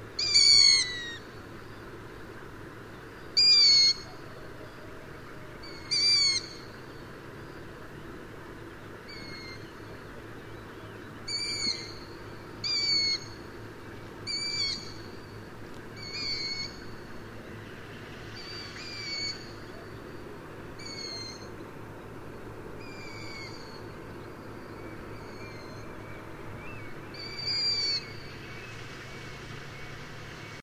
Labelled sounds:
Long-eared Owl (Asio otus)
- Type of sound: begging call